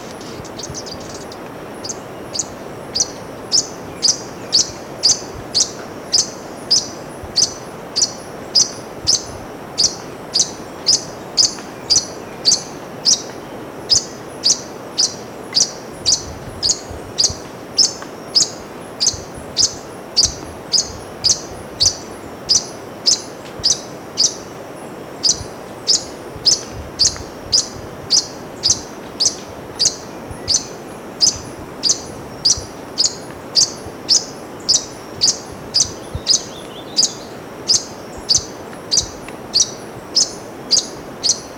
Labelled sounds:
Brown Violetear (Colibri delphinae)
- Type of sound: song